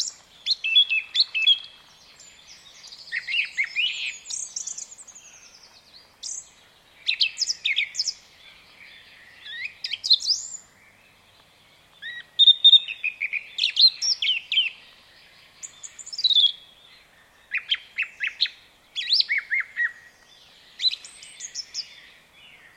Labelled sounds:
Song Thrush (Turdus philomelos)
- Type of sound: song